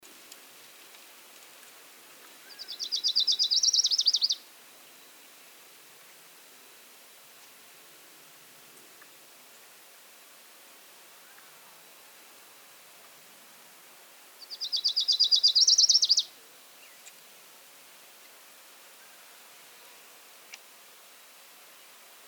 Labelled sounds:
Lucy's Warbler (Leiothlypis luciae)
- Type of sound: song
- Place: Madera Reserve, Green Valley, Pima County, Arizona, United States
- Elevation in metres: 900
- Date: 2018-04-18 09:23